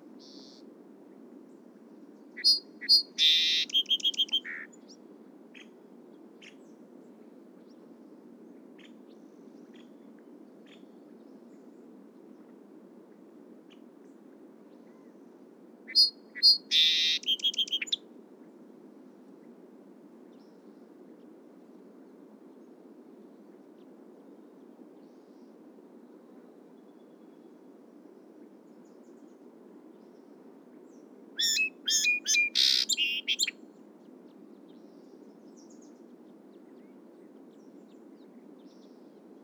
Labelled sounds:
Song Sparrow (Melospiza melodia)
- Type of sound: song